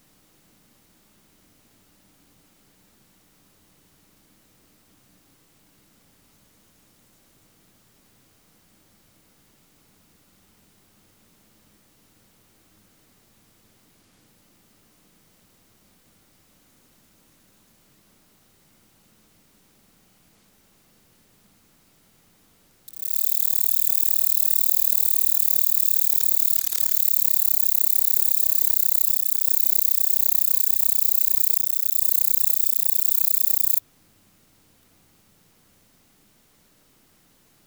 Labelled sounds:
Roesel’s Bush-cricket (Roeseliana roeselii)
- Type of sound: calling song